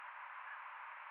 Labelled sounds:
Northern Pintail (Anas acuta)
- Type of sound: nocturnal flight call
- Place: Avignon, Vaucluse, Provence-Alpes-Côte d'Azur, France
- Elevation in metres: 20
- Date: 2020-04-02 02:00